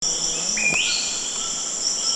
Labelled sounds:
Blue-backed Manakin (Chiroxiphia pareola)
- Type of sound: call
- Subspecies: regina
- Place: Cujubim, Rondônia, Brazil
- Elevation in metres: 110
- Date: 2014-11-05 07:00
- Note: FCF01138 - Fonoteca Casa da Floresta